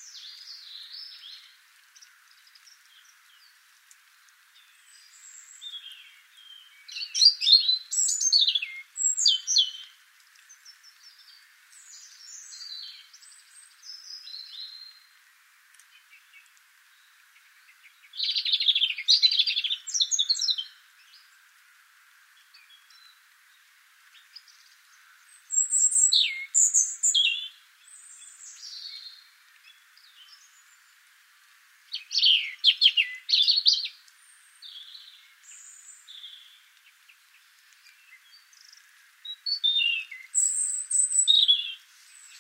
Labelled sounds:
European Robin (Erithacus rubecula)
- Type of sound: song